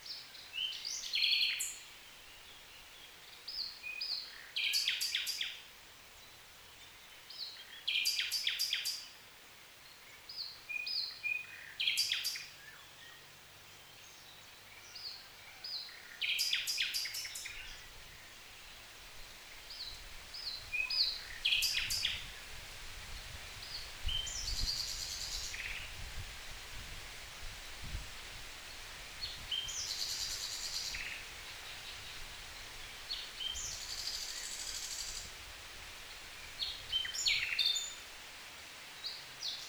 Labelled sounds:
Common Nightingale (Luscinia megarhynchos)
- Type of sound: song